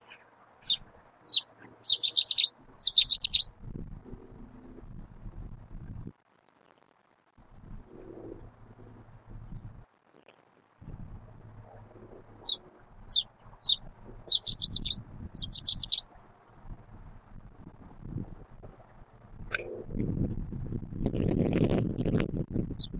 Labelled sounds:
Cetti's Warbler (Cettia cetti)
- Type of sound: song
- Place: Groot Rietveld, Beveren, Oost-Vlaanderen, Flanders, Belgium
- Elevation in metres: 0
- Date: 2014-10-10 14:15